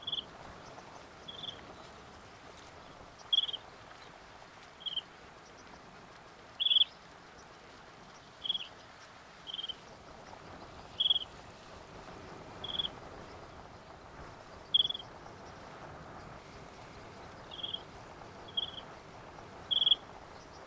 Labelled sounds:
Lesser Sand Plover (Charadrius mongolus)